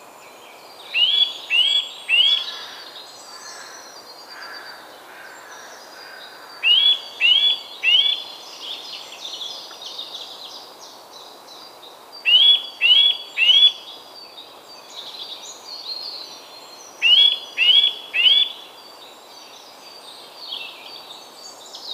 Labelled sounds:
Eurasian Nuthatch (Sitta europaea)
- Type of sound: song